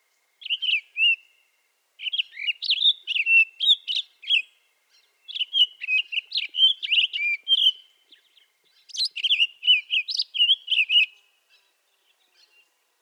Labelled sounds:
Townsend's Solitaire (Myadestes townsendi)